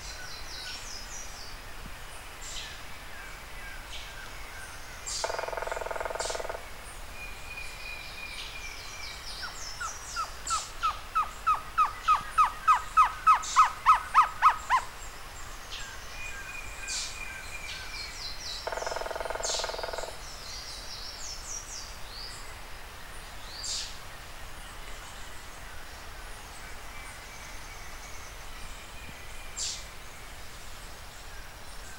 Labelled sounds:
Surucua Trogon (Trogon surrucura)
- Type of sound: song